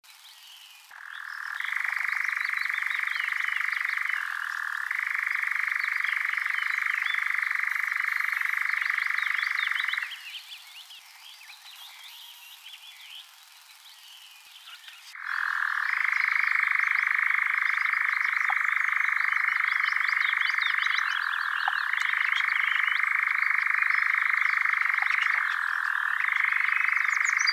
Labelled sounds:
European Nightjar (Caprimulgus europaeus)
- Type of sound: call, song
- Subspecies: europaeus
- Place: Horeb Woods, Carmarthenshire, Wales, United Kingdom
- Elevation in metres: 320
- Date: 2019-06-06 21:30